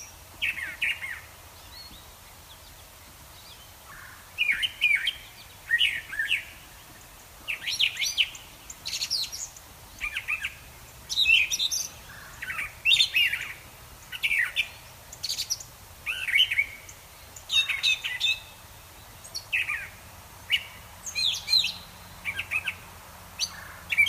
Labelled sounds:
Brown Thrasher (Toxostoma rufum)
- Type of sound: song